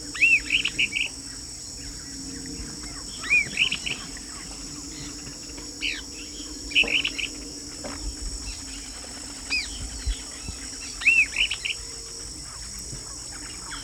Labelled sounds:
Large Elaenia (Elaenia spectabilis)
- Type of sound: song